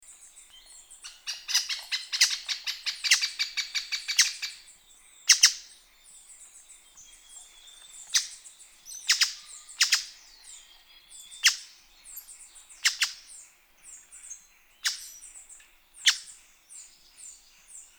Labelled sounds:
Buff-browed Foliage-gleaner (Syndactyla rufosuperciliata)
- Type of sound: call
- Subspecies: cabanisi
- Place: Bosque Shollet, Villa Rica-Oxapampa Road, Pasco, Peru
- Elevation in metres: 2100
- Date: 2011-09-29 07:40
- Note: calls in response to playback from a pair of birds